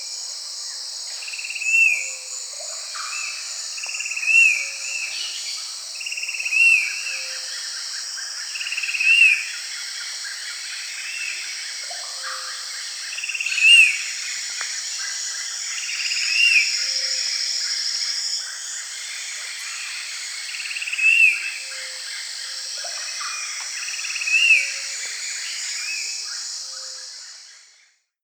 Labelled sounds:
Spot-winged Antshrike (Pygiptila stellaris)
- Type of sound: song
- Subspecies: maculipennis
- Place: Sani Lodge, Sucumbíos, Ecuador
- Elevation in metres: 240
- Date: 2019-05-09 10:00